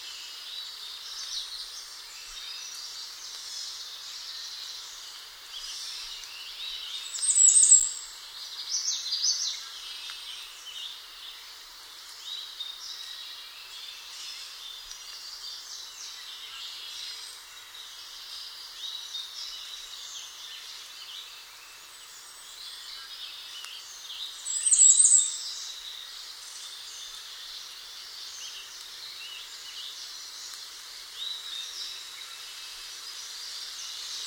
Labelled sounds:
Bay-breasted Warbler (Setophaga castanea)
- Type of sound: song